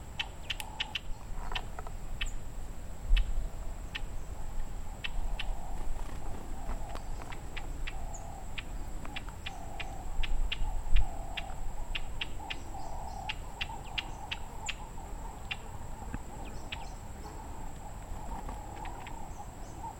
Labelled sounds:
Chinspot Batis (Batis molitor)
- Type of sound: call
- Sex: male
- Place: Manyoni, Singida, Tanzania
- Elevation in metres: 1400
- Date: 2014-07-28 17:45
- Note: A pair recorded minutes before going to roost. The final recording of the 'serie' on this pair. Only the male is audible. Recorded just a few seconds before the bird went to roost where he joinded his mate already on the roost branch. I have included the fact that used playback although I am not sure this is really of importance here since it was several minutes before and both birds got much quieter since then